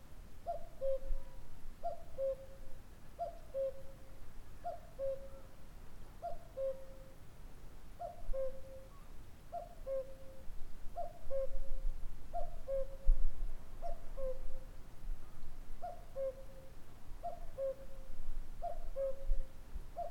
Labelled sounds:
Common Cuckoo (Cuculus canorus)
- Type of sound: song